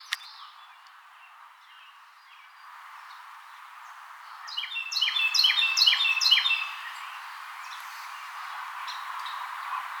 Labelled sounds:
Carolina Wren (Thryothorus ludovicianus)
- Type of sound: song
- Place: New Jersey (near Linden), Union County, New Jersey, United States
- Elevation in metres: 0
- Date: 2017-05-23 07:00